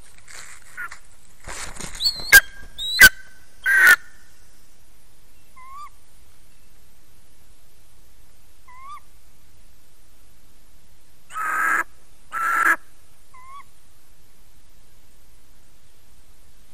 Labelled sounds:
Lesser Spotted Eagle (Clanga pomarina)